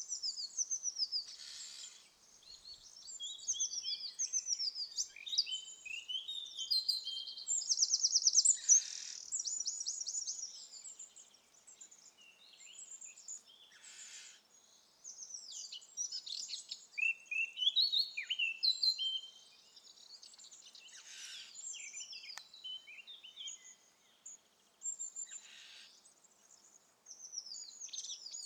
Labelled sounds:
Eurasian Blackcap (Sylvia atricapilla)
- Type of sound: song